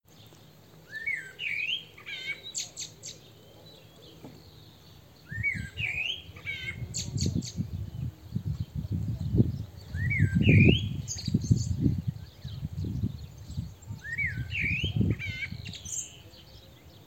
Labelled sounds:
Common Blackbird (Turdus merula)
- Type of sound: song
- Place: Cuenca Alta del Manzanares (near Soto del Real), Madrid, Comunidad de Madrid, Spain
- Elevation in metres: 950
- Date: 2020-04-28 19:34